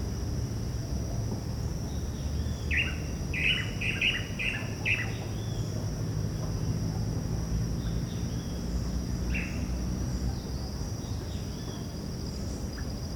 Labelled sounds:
Blue Manakin (Chiroxiphia caudata)